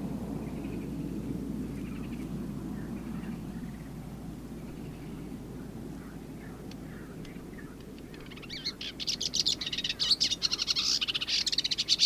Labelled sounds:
Sykes's Warbler (Iduna rama)
- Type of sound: song